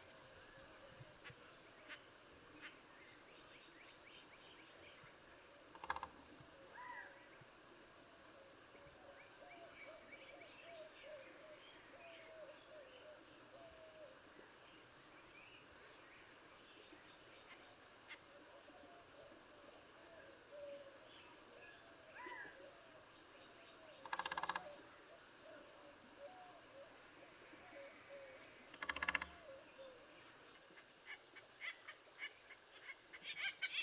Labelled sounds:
Acorn Woodpecker (Melanerpes formicivorus)